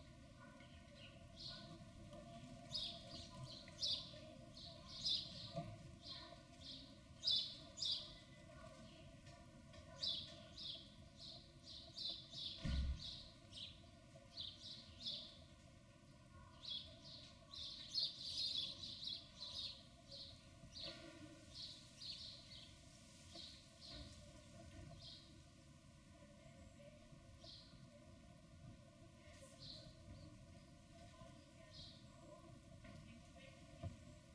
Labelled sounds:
House Sparrow (Passer domesticus)